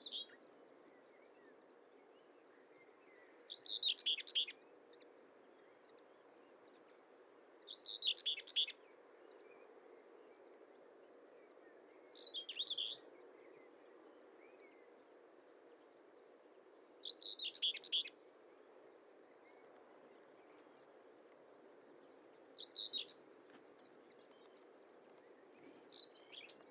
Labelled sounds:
Common Whitethroat (Curruca communis)